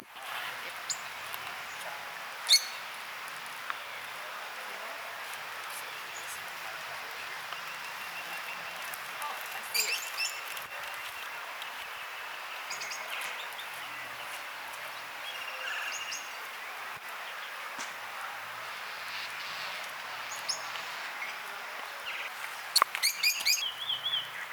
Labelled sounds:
Rosy-faced Lovebird (Agapornis roseicollis)
- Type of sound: call
- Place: Paradise Valley, Maricopa County, Arizona, United States
- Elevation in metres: 420
- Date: 2019-04-14 10:30
- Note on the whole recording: Several individuals in fronds of palm tree in large courtyard behind main restaurant of Marriott Camelback Resort. Calls from a pair possibly near at 42 seconds onward